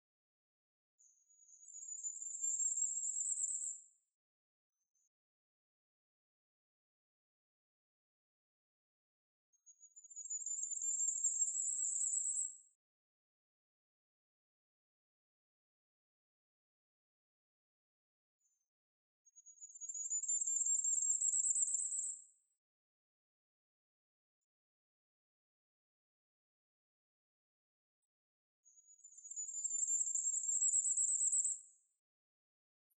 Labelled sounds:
Common Firecrest (Regulus ignicapilla)
- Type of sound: song